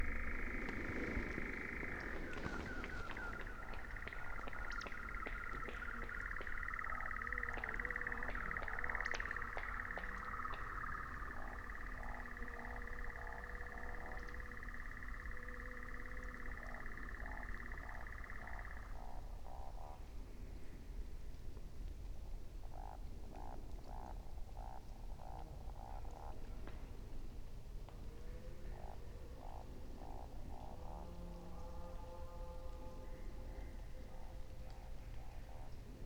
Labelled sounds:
European Nightjar (Caprimulgus europaeus)
- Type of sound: song
- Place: Trögden, Uppsala län, Sweden
- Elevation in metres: 10
- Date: 2023-06-14 00:49
- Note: SNR 35dB(ISO/ITU)